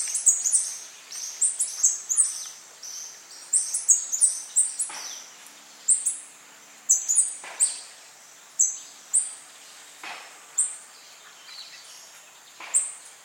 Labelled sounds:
Pearly-breasted Conebill (Conirostrum margaritae)
- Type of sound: song